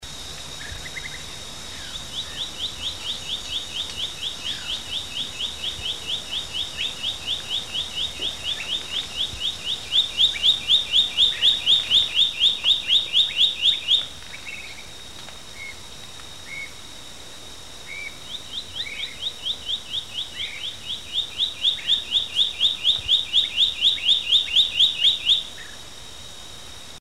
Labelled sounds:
Scrub Greenlet (Hylophilus flavipes)
- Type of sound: song
- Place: Finca La Pradera, Parroquia Remolinos, Municipio Puerto Lopez, Meta, Colombia
- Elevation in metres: 400
- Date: 2000-04-19